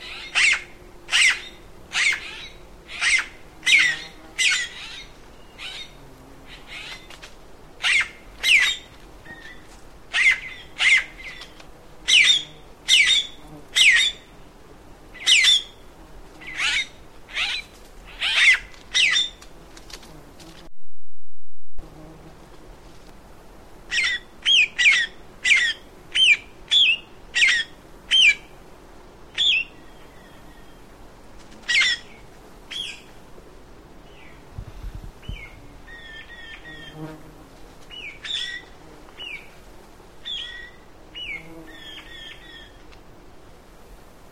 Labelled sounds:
Southern Mountain Cacique (Cacicus chrysonotus)